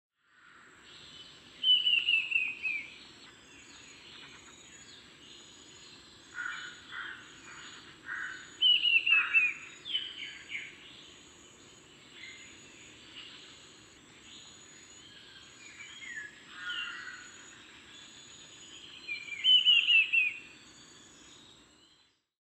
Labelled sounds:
Little Bronze Cuckoo (Chrysococcyx minutillus)
- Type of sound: song
- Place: Kuala Selangor, Selangor, Malaysia
- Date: 2014-06-09 09:30